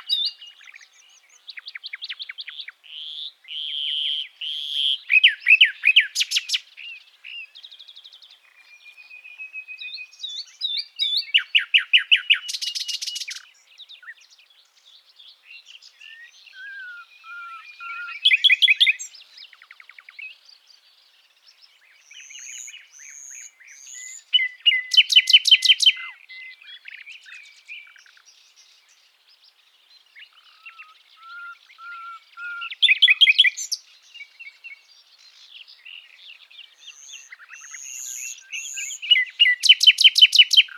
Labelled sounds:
Common Nightingale (Luscinia megarhynchos)
- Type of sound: song